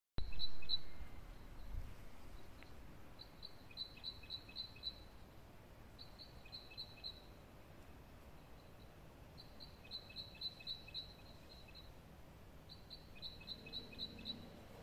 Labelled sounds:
Red Crossbill (Loxia curvirostra)
- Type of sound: call
- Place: Urbanización Vistahermosa, El Puerto de Santa María, Spain
- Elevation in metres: 30
- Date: 2021-10-09 12:04